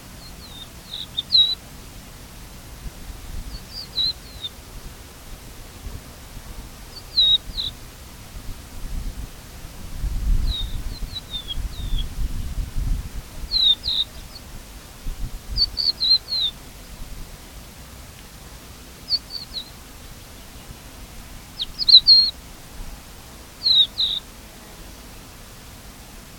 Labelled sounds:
Crested Lark (Galerida cristata)
- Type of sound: call